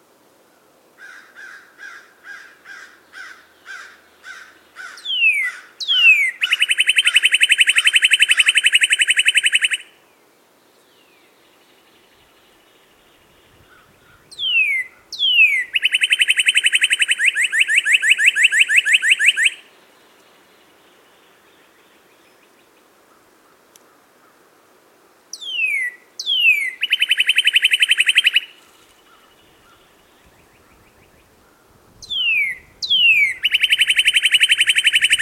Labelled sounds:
Northern Cardinal (Cardinalis cardinalis)
- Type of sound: song